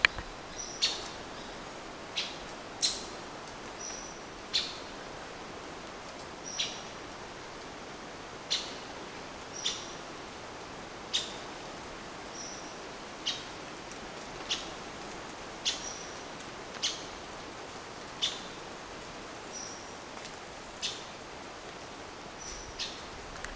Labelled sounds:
Chestnut-crowned Gnateater (Conopophaga castaneiceps)
- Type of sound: call
- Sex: male
- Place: Wild Sumaco, Napo, Ecuador
- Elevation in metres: 1500
- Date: 2021-09-15 12:30